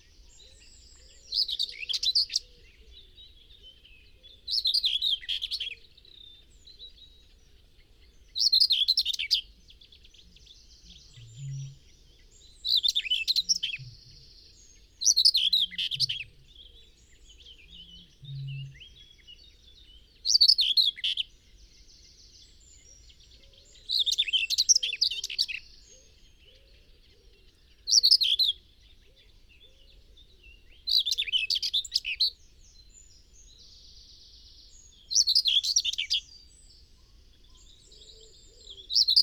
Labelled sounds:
Common Whitethroat (Curruca communis)
- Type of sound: song